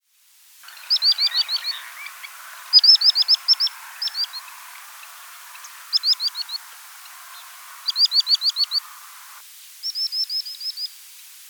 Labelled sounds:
Common Sandpiper (Actitis hypoleucos)
- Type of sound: call, flight call
- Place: Har Hanegev Hadromi, Be'er Sheva, South District, Israel
- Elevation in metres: 340
- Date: 2016-04-16 08:40